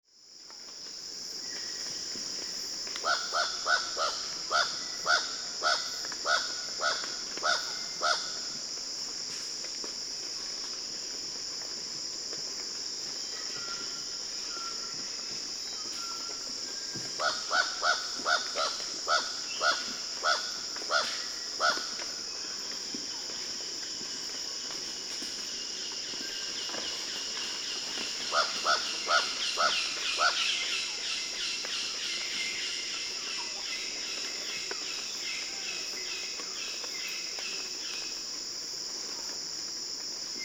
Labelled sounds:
Long-billed Crow (Corvus validus)
- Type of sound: call
- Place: Lolobata National Park, Binagara Halmahera, Indonesia
- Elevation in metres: 190
- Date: 2015-01-03 07:17